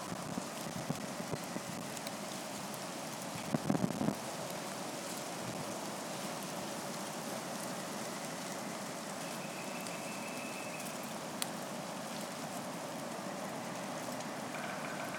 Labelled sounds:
Yellow-bellied Sapsucker (Sphyrapicus varius)
- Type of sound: drumming